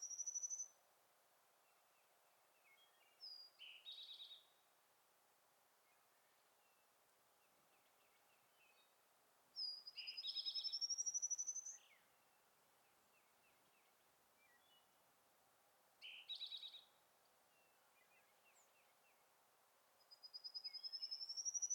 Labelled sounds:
Prairie Warbler (Setophaga discolor)
- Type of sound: song